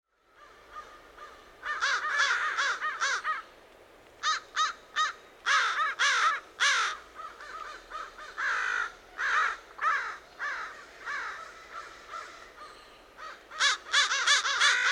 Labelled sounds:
American Crow (Corvus brachyrhynchos)
- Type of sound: call
- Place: Hazelton, British Columbia, Canada
- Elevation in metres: 220
- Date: 2003-07-18 06:30
- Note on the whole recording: flock ca. 20 in trees on riverbank